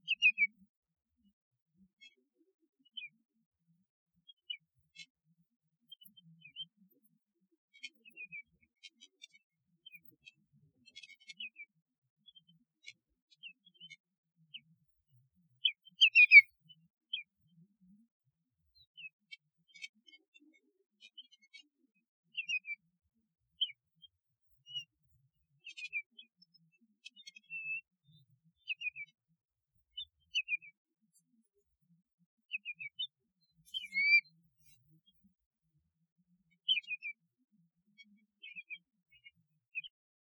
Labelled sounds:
Greater Yellowlegs (Tringa melanoleuca)
- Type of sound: call